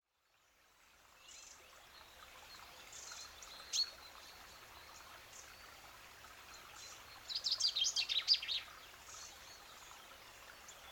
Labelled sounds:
Common Chaffinch (Fringilla coelebs)
- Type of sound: call, subsong
- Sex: male
- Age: adult
- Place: Córdoba (near Santa María de Trassierra), Córdoba, Andalucía, Spain
- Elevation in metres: 360
- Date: 2020-02-04
- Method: in the hand
- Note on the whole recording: grabado en un arroyo temporal con bosque de ribera y típico matorral de zarza y otras especies